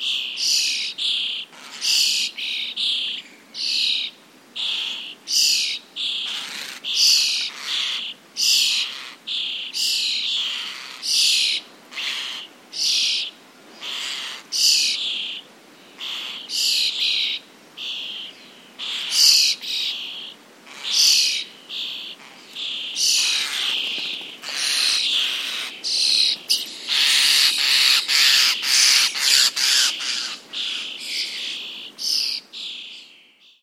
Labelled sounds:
Spotless Starling (Sturnus unicolor)
- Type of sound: begging call